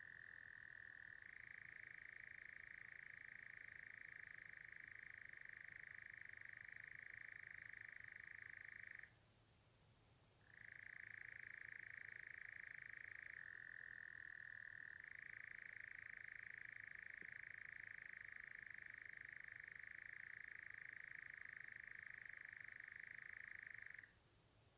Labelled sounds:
European Nightjar (Caprimulgus europaeus)
- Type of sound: song